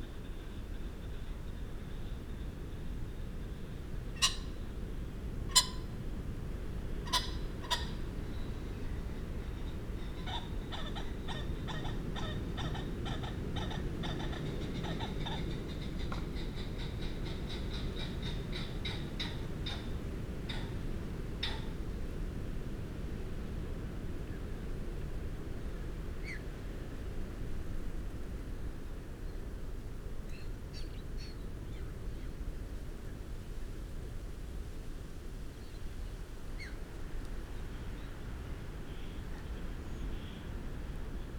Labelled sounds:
Common Pheasant (Phasianus colchicus)
- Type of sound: call